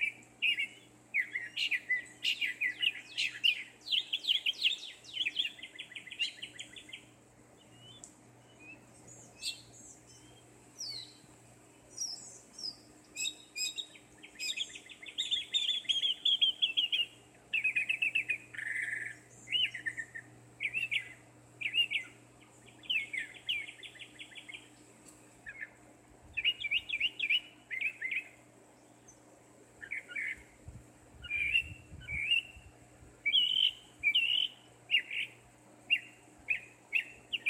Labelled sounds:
Northern Mockingbird (Mimus polyglottos)
- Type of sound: song